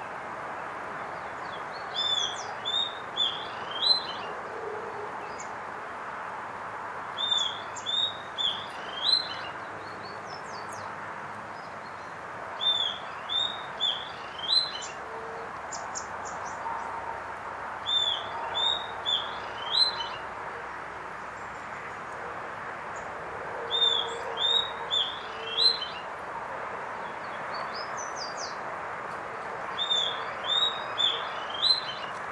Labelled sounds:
Southern Antpipit (Corythopis delalandi)
- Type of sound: song